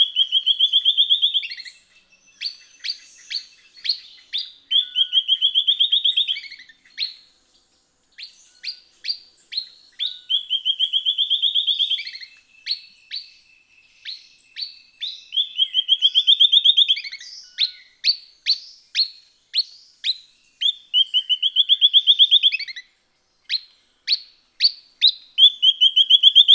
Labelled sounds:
Scaly-throated Leaftosser (Sclerurus guatemalensis)
- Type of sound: song